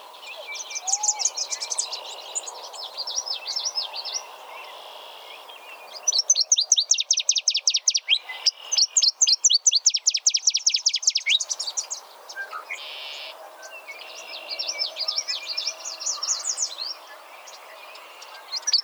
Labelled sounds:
Northern Waterthrush (Parkesia noveboracensis)
- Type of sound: song